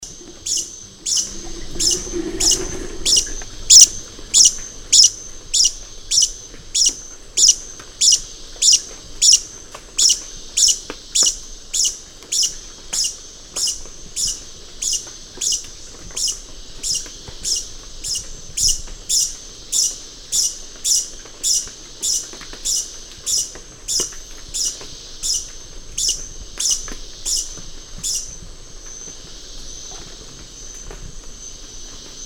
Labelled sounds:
Long-billed Hermit (Phaethornis longirostris)
- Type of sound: song
- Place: La Selva Biological Station, Sarapiqui, Heredia, Costa Rica
- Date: 2010-06-19 8:08